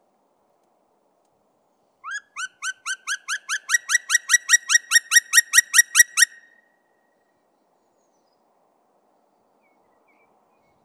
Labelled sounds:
Black Woodpecker (Dryocopus martius)
- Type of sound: call, flight call, song
- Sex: male
- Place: Baggböle, Umeå, Västerbottens län, Sweden
- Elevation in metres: 10
- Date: 2017-03-14 08:00
- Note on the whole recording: A composite of two tracks